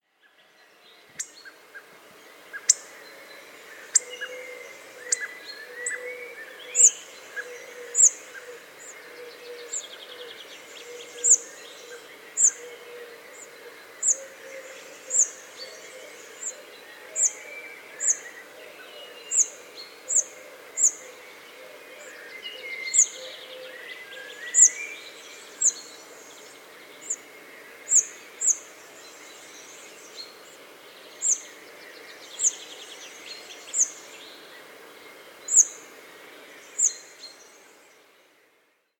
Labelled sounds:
Hawfinch (Coccothraustes coccothraustes)
- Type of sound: song
- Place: Avesa, Verona, Veneto, Italy
- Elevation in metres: 100
- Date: 2019-04-17 06:30